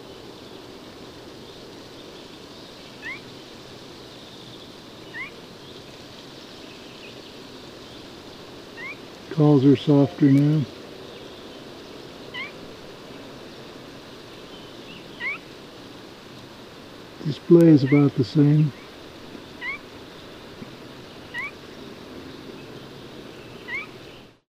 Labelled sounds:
Phainopepla (Phainopepla nitens)
- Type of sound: call